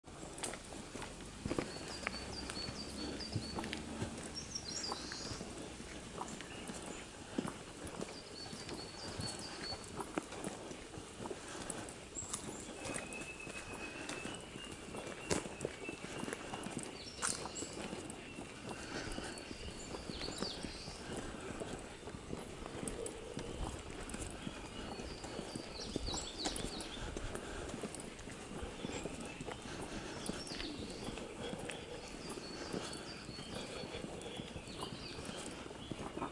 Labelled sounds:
Eastern Crowned Warbler (Phylloscopus coronatus)
- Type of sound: call
- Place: Karuizawa-machi, Kitasaku-gun, Nagano-ken, Japan
- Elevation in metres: 1000
- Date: 2018-05-17 13:55
- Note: pardon the sounds of me walking uphill on a warm, sunny mayday. I'm a bit confused about the loud calls at the end (Japanese Bushwarbler?) They're familiar by now, but as these things go....he who learns, gets confused by the sounds he already learned.... hope someone can verify those cheers, Gerben